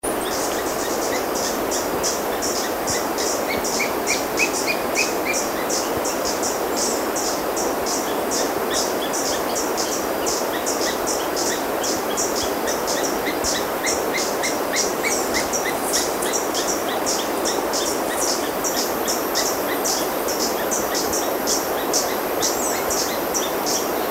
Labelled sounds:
Olivaceous Woodcreeper (Sittasomus griseicapillus)
- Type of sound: song
- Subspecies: griseicapillus
- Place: Calilegua National Park, Jujuy, Argentina
- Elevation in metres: 800
- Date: 2009-03-13
- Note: Drawn out song recorded close to a river